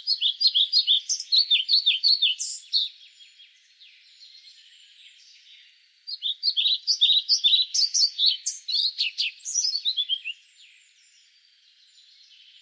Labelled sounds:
European Pied Flycatcher (Ficedula hypoleuca)
- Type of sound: song